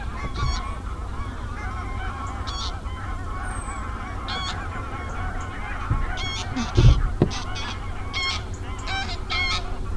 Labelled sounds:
Greylag Goose (Anser anser)
- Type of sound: call, flight call
- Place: Strandcamping Groede, camping in Zeeland direct aan zee (near Groede), Sluis, Zeeland, Netherlands
- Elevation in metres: 0
- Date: 2020-10-19 13:01